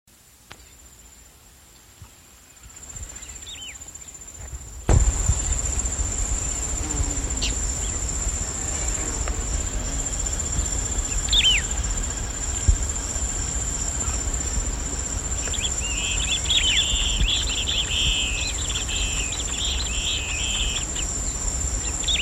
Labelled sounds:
Wedge-tailed Grass Finch (Emberizoides herbicola)
- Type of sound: song
- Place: Heath River Wildlife Center, Rio Heath, La Paz, Bolivia
- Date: 2005-05-24 8:30
- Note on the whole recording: song after about 10s